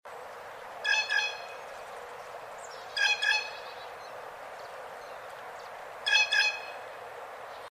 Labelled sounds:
Blue Jay (Cyanocitta cristata)
- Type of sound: call
- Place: Lower Moreland (near Huntingdon Valley), Montgomery, Pennsylvania, United States
- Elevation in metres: 40
- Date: 2009-04-12 07:30